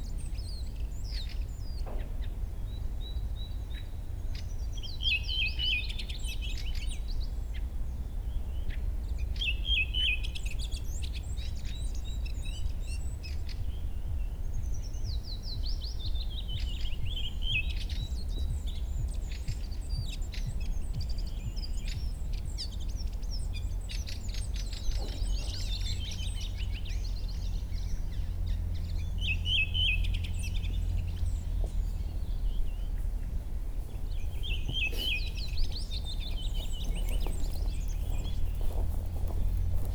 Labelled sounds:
Redwing (Turdus iliacus)
- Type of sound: song